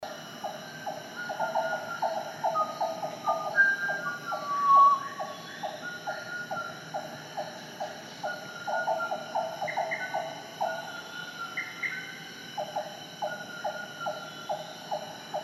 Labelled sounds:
Bornean Black Magpie (Platysmurus aterrimus)
- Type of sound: song
- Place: Kubah National Park, nr Park HQ, Sarawak, Malaysia
- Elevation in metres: 180
- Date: 2014-02-16 07:52